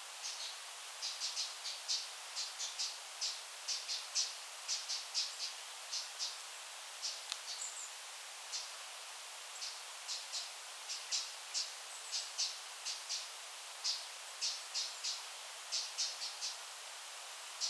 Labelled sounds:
Goldcrest (Regulus regulus)